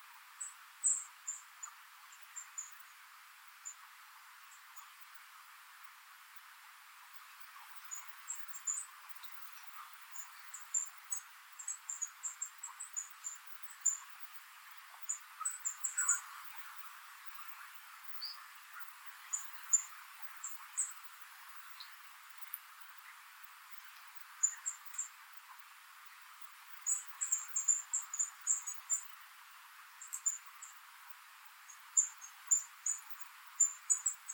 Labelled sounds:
Long-tailed Tit (Aegithalos caudatus)
- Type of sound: call